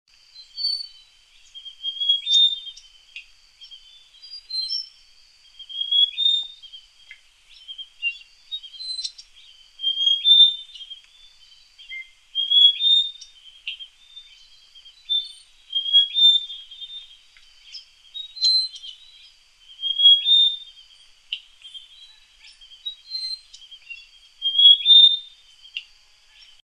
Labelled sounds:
Slaty-backed Nightingale-Thrush (Catharus fuscater)
- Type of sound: song
- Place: Matamula area, Tachira, Venezuela
- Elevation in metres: 1600
- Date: 1996-12-21 17:00
- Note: ID certainty 100%. (Archiv. tape 50 side A track 5 seq. B)